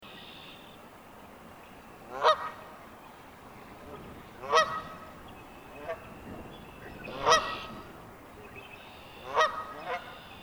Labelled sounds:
Canada Goose (Branta canadensis)
- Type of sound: call
- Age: adult
- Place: Beaver Brook Great Meadow, Hollis, Hillsborough County, New Hampshire, United States
- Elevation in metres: 60
- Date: 2019-04-25 07:30